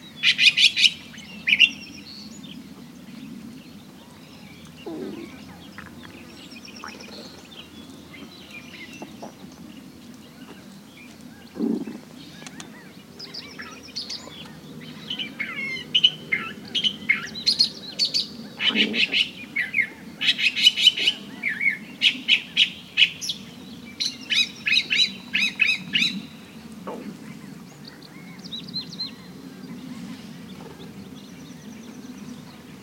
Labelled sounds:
California Thrasher (Toxostoma redivivum)
- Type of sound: song